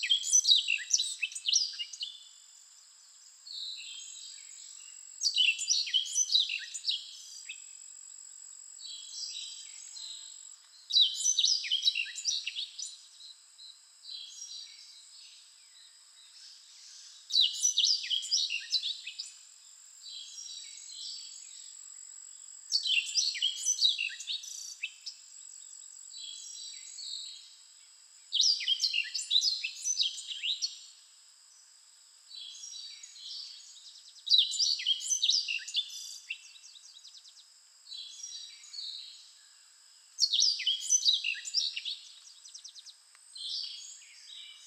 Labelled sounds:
Orange-billed Nightingale-Thrush (Catharus aurantiirostris)
- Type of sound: song